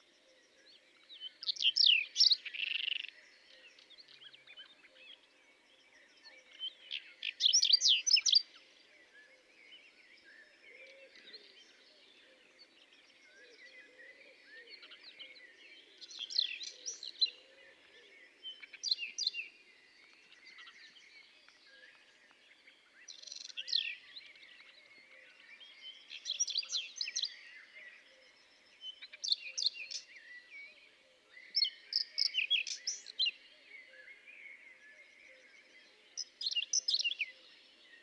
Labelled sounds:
Northern Wheatear (Oenanthe oenanthe)
- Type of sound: song